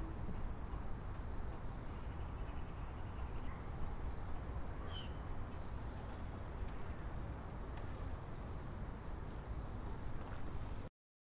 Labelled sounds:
Common Kingfisher (Alcedo atthis)
- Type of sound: call